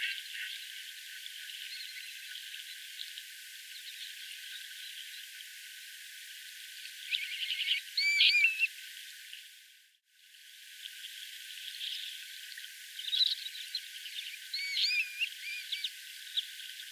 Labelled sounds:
Grey Plover (Pluvialis squatarola)